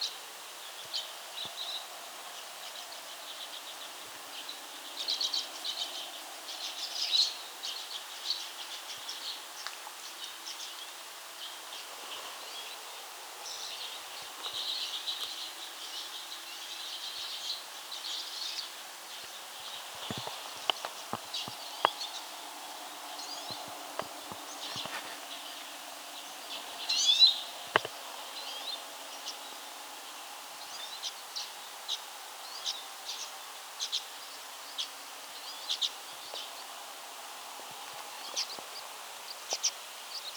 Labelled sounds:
Common Redpoll (Acanthis flammea)